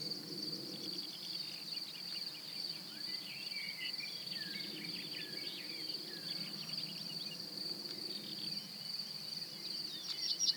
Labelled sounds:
Yellowhammer (Emberiza citrinella)
- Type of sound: song